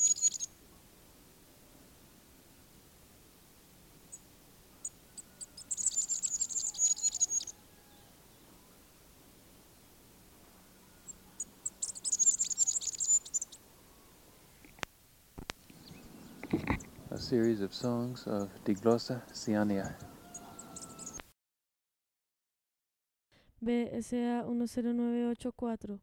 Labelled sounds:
Masked Flowerpiercer (Diglossa cyanea)
- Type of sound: song